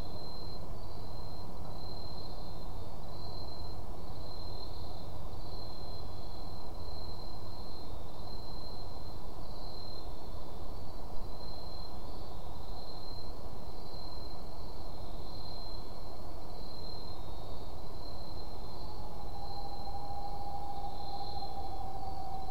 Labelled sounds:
Foothill Screech Owl (Megascops roraimae)